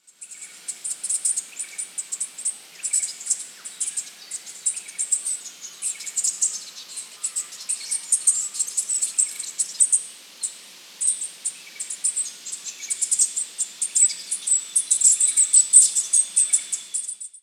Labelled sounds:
Striated Thornbill (Acanthiza lineata)
- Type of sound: call
- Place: New England National Park, New South Wales, Australia
- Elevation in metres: 1400
- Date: 2016-07-18 07:30
- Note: Flock calling